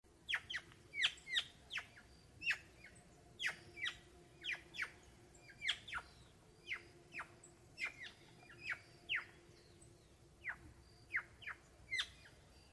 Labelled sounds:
Plush-crested Jay (Cyanocorax chrysops)
- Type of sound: call
- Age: adult
- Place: Arroyo Urquiza, Uruguay, Entre Ríos, Argentina
- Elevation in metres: 10
- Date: 2021-04-03 07:00
- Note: the birds approached to the same tree where I slept hanging in a hammock and woke me up in the morning looking for leftovers from dinner